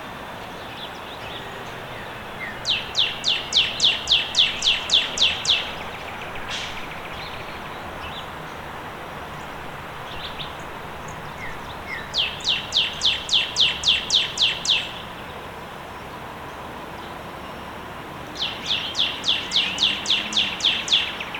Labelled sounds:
Northern Cardinal (Cardinalis cardinalis)
- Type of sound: call